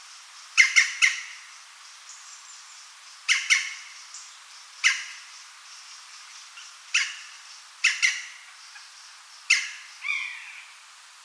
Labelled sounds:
European Green Woodpecker (Picus viridis)
- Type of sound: alarm call
- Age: adult
- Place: Fontaine-le-Comte, Vienne, Nouvelle-Aquitaine, France
- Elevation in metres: 140
- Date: 2020-07-05 09:14
- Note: Alarm call probably on buteo buteo Zoom SGH6 + F1